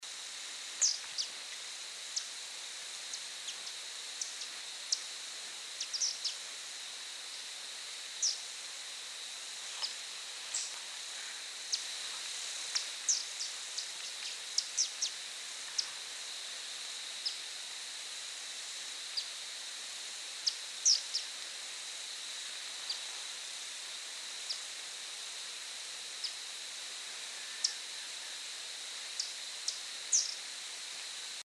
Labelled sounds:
Cinnamon Flycatcher (Pyrrhomyias cinnamomeus)
- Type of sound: call
- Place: Achira, Samaipata, Santa Cruz, Bolivia
- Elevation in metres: 2090
- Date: 2021-02-19 17:16
- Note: DCB 823-1a